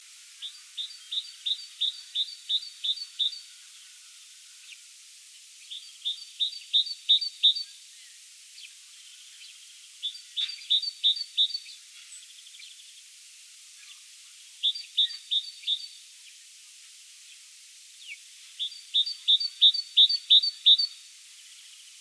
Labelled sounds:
Great Tit (Parus major)
- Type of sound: song, quick two-syllable song
- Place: Straumsbukta SNI, Norway
- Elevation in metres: 10
- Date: 2017-04-14 09:00